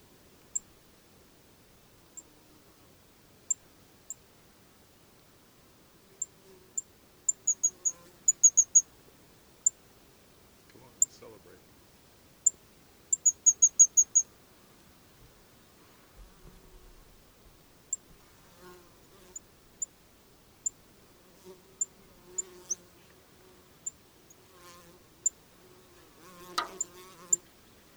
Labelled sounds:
Black-throated Sparrow (Amphispiza bilineata)